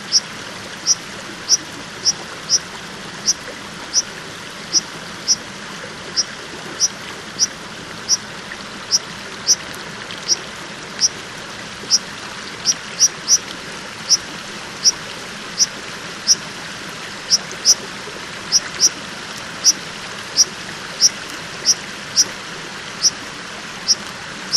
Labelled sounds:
White-throated Dipper (Cinclus cinclus)
- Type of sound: Call